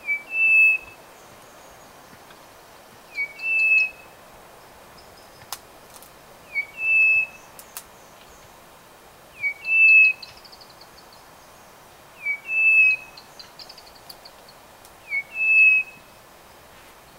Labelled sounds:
Red-shouldered Vanga (Calicalicus rufocarpalis)
- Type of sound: song